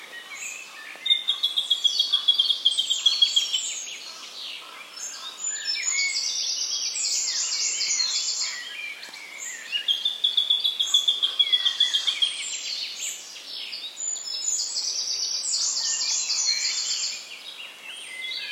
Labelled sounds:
Eurasian Blackcap (Sylvia atricapilla)
- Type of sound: aberrant, mimicry/imitation, song
- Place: Rüttenen, Feldkirch, Vorarlberg, Austria
- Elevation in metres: 440
- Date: 2021-06-21 09:00
- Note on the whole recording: same place and probably same individual as in XC645912, there is another Blackcap singing in a typical way, Recording with Mobile Phone